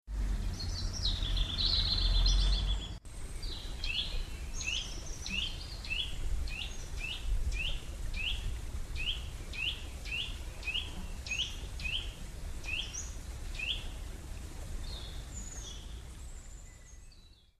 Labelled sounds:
Eurasian Nuthatch (Sitta europaea)
- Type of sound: call, song
- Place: Parque do Bom Jesus (near Braga), Braga, Braga, Portugal
- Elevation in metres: 400
- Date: 2020-05-25 12:34